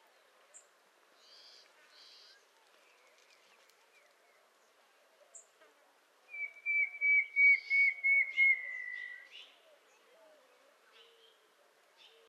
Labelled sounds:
Montezuma Quail (Cyrtonyx montezumae)